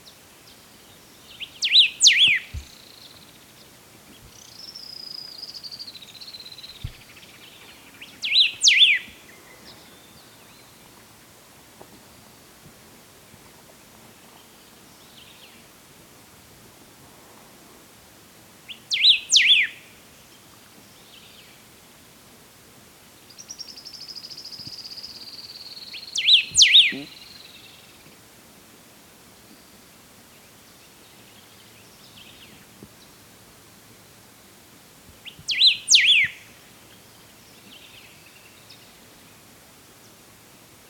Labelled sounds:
Golden-billed Saltator (Saltator aurantiirostris)
- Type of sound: song